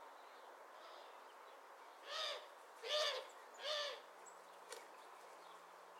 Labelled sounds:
Eurasian Collared Dove (Streptopelia decaocto)
- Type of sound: flight call
- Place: Arrondissement Roeselare (near Roeselare), West-Vlaanderen, Vlaams Gewest, Belgium
- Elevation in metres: 20
- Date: 2023-02-19 15:00